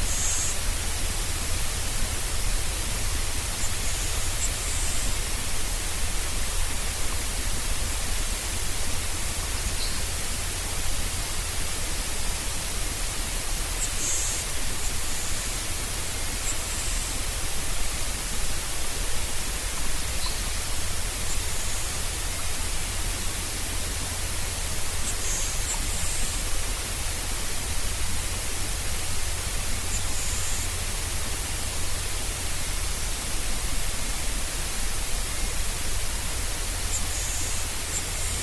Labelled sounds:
LeConte's Sparrow (Ammospiza leconteii)
- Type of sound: song